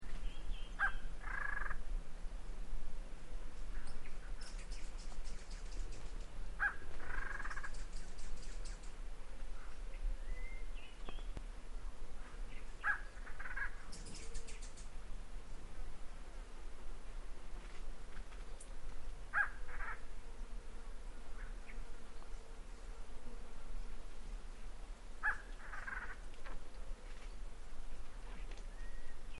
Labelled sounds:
Collared Antshrike (Thamnophilus bernardi)
- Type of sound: song
- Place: Chaparri Lodge, Lambayeque, Peru
- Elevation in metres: 440
- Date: 2011-05-09 17:49
- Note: Bark-rattle song, from deep undergrowth opposite from comedor at lodge grounds, several meters distant